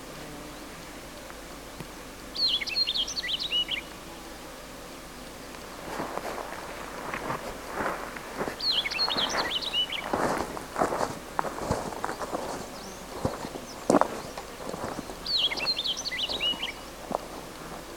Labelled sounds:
Rustic Bunting (Emberiza rustica)
- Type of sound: song